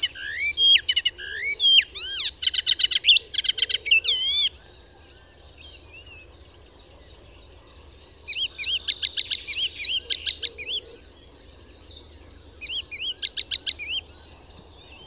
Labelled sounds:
Icterine Warbler (Hippolais icterina)
- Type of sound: song